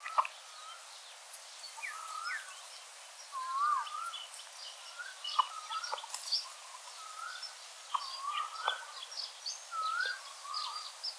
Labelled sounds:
Green-billed Malkoha (Phaenicophaeus tristis)
- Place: Lam Toiting (near Bangkok), Nong Chok, Bangkok, Thailand
- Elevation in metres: 0
- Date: 2024-02-29 10:52